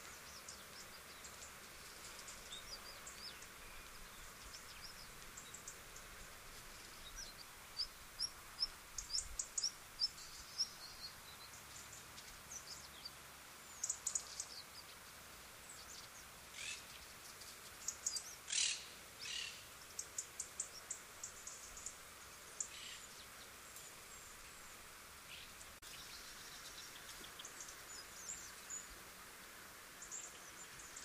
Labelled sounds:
Black Redstart (Phoenicurus ochruros)